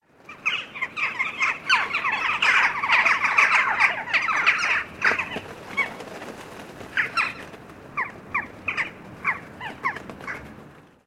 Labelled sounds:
Western Jackdaw (Coloeus monedula)
- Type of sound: call
- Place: Tellervonkatu, City Center, Jyväskylä, Central Finland, Finland
- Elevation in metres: 100
- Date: 2006-12-15 07:00